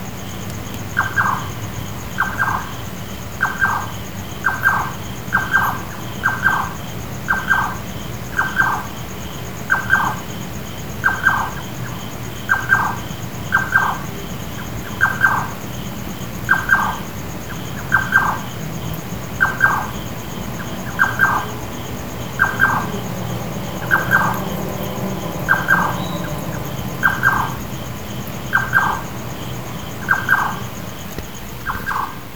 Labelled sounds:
Philippine Nightjar (Caprimulgus manillensis)
- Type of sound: call
- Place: San Pedro, Laguna, Calabarzon, Philippines
- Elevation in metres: 40
- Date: 2019-05-13 01:30
- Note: bird was calling from the roof of neighbor's house